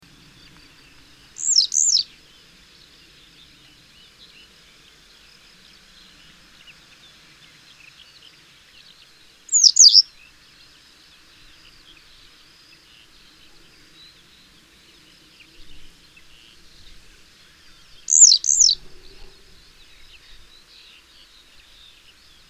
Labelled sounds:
Western Yellow Wagtail (Motacilla flava)
- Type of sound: song
- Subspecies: iberiae
- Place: Sielce, Poland
- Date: 2012-05-29 11:50
- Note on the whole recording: Bird looks like M.f. iberia - draw attention by three syllabic song and second syllabe- unusual in Poland (M. f. flava typically singing double syllable song), but in the recording there are only some with three, for example 27sec